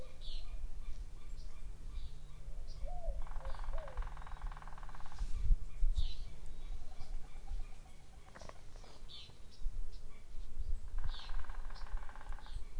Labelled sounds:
Caribbean Martin (Progne dominicensis)
- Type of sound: call
- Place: Escuela Superior Sabana, Puerto Rico
- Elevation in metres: 220
- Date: 2017-03-14 06:31